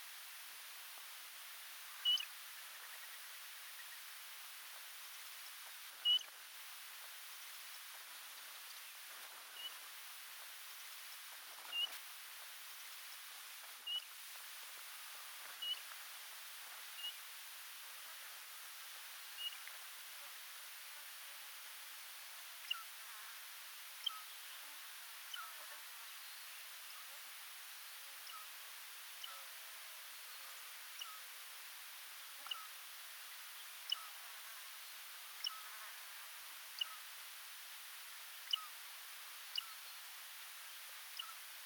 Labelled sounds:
Iberian Grey Shrike (Lanius meridionalis)